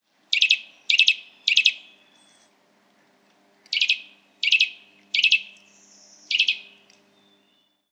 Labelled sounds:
Eurasian Nuthatch (Sitta europaea)
- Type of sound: call
- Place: Baggböle, Umeå, Västerbottens län, Sweden
- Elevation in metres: 10
- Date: 2022-01-19 08:00